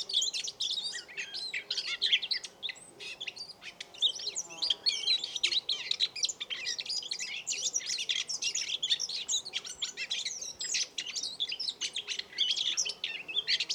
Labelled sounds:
Eurasian Blackcap (Sylvia atricapilla)
- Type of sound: subsong